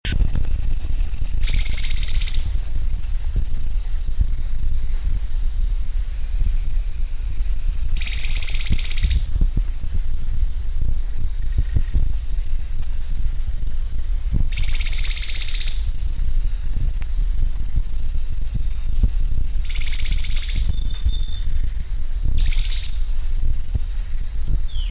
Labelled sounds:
Slate-colored Antbird (Myrmelastes schistaceus)
- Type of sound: call
- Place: Peru Explornapo Lodge, Napo River, Loreto, Peru
- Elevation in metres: 200
- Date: 2005-07-21 9:00